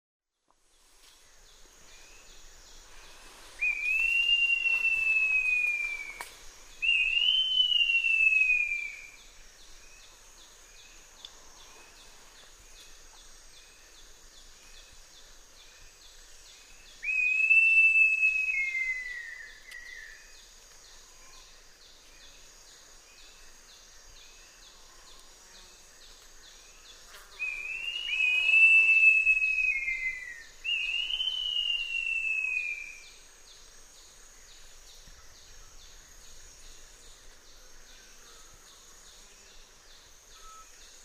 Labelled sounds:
Long-tailed Hawk (Urotriorchis macrourus)
- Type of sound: call
- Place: Semuliki National Park, Bundibugyo, Western Region, Uganda
- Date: 2022-06-21 17:00
- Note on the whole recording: Calls of at least two birds